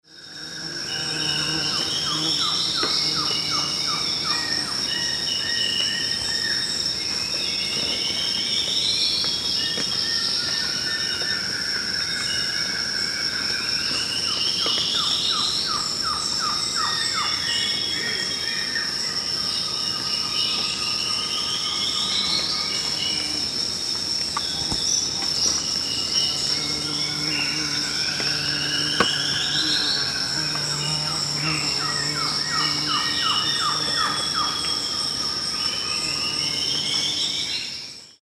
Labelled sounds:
Green-backed Trogon (Trogon viridis)
- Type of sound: song
- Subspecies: viridis
- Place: Morona-Santiago: e-slope Cord. de Cutucú: Uuntsuants, Ecuador
- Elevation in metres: 650
- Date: 2002-01-19 6:20